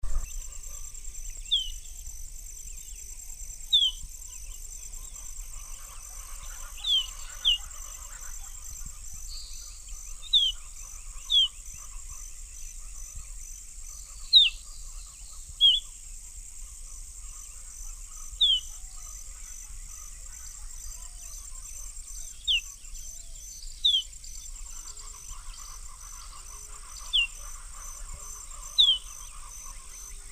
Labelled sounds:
Plumbeous Seedeater (Sporophila plumbea)
- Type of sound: call
- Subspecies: whiteleyana
- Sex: male
- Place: Iracoubo, savane Trou Poissons, French Guiana
- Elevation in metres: 60
- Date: 2012-07-06 7:10